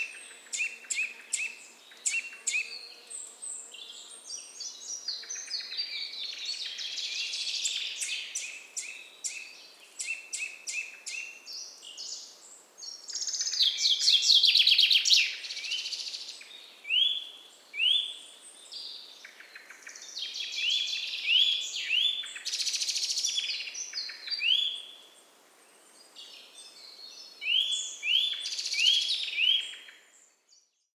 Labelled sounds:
Eurasian Nuthatch (Sitta europaea)
- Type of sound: call